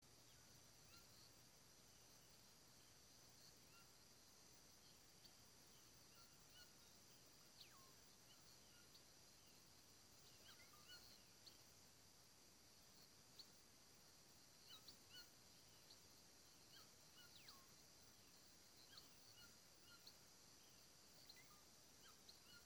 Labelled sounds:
White-throated Toucan (Ramphastos tucanus)
- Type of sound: song
- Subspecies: cuvieri
- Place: Puerto Asís, Putumayo, Colombia
- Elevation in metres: 260
- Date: 2016-08-29 17:52
- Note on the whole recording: Observe 2 ejemplares perchados en lo alto de un árbol sin hojas, solo 1 de ellos cantaba, la grabación se realizo a casi 50 metros de distancia